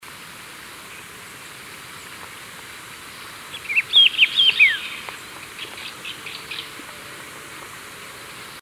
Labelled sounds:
Rufous-browed Peppershrike (Cyclarhis gujanensis)
- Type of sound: song
- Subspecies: virenticeps
- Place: Loja: Papaya, s bank of Río Paquishapa, Ecuador
- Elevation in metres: 1950
- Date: 1992-11-04 07:30